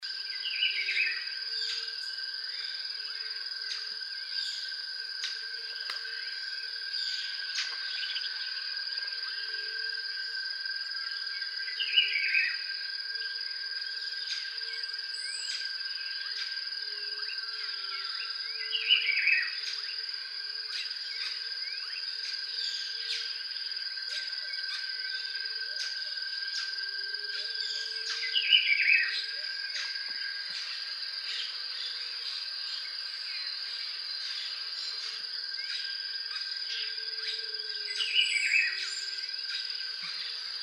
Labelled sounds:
Rufous-browed Peppershrike (Cyclarhis gujanensis)
- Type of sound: song
- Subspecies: nicaraguae
- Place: Paval, Chiapas, Mexico
- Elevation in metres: 500
- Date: 2015-03-29 06:12